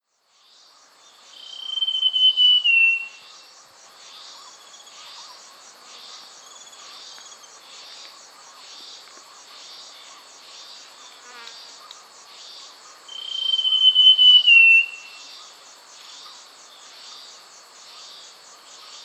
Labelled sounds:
Dark-backed Sibia (Heterophasia melanoleuca)
- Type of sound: call, song
- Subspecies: radcliffei
- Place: Doi Lang West Slope, Doi Pha Hom Pok National Park, Fang, Chiang Mai, Thailand
- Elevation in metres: 1700
- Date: 2019-02-23 14:20
- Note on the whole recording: Same birds as XC463393 & XC463394